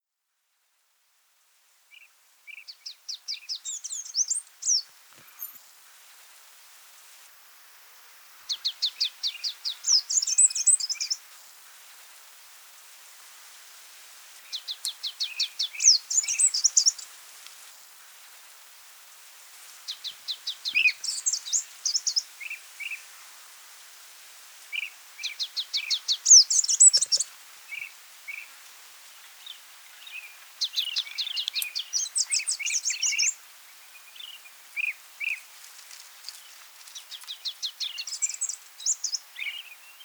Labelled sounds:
Beautiful Sunbird (Cinnyris pulchellus)
- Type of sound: song
- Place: Caio, Cacheu, Guinea-Bissau
- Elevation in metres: 0
- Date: 2020-01-16 12:41